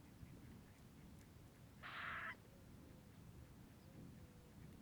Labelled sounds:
Grey Heron (Ardea cinerea)
- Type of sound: call, flight call
- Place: Gmina Rydzyna (near Dąbcze), leszczyński, wielkopolskie, Poland
- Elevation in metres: 90
- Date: 2019-08-19 06:53